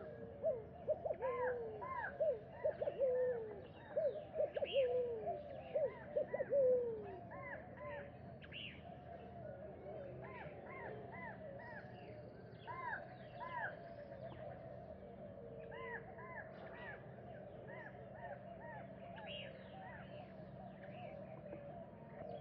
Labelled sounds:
Red-billed Pigeon (Patagioenas flavirostris)